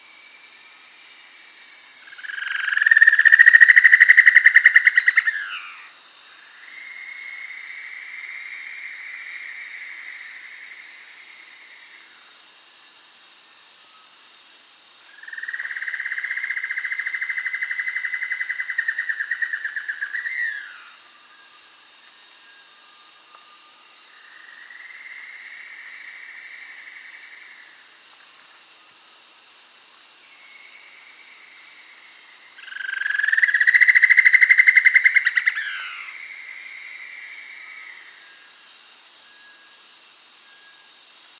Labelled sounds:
Cinnamon-throated Woodcreeper (Dendrexetastes rufigula)
- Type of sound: song